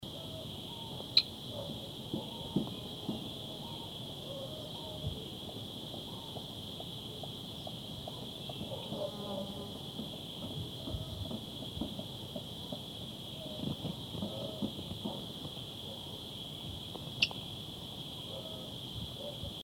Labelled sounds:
Maranon Crescentchest (Melanopareia maranonica)
- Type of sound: call
- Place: Zamora-Chinchipe: between Chito turnoff and Balsas, Ecuador
- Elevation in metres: 1265
- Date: 2003-06-24 15:05